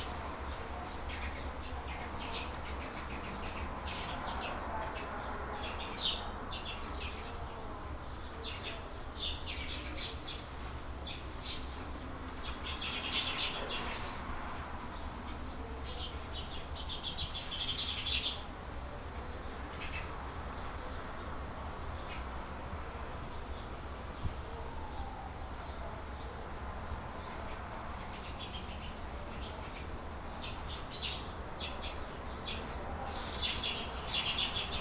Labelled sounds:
House Sparrow (Passer domesticus)
- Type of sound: call